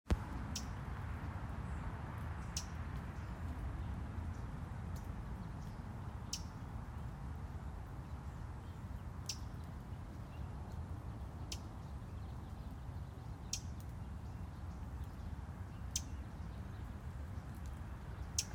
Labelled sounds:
Sooty Fox Sparrow (Passerella unalaschcensis)
- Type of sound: call
- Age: adult
- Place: Huntington Central Park— Urban Forest, Orange County, California, United States
- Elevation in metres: 0
- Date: 2023-01-30 09:30